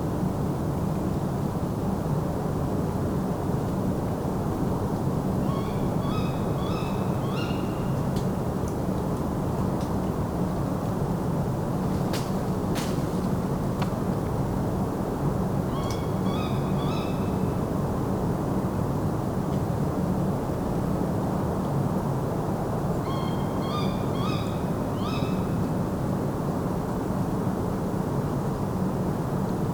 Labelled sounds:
Tawny Owl (Strix aluco)